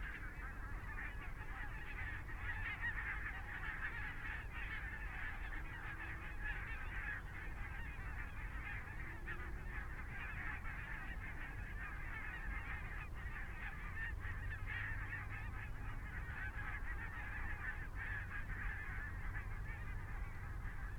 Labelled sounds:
Pink-footed Goose (Anser brachyrhynchus)